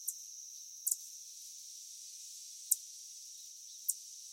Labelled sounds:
White-necked Jacobin (Florisuga mellivora)
- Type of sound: call
- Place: Reinita Cielo Azul ProAves Reserve, Santander, Colombia
- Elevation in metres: 1400
- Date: 2016-12-25 10:00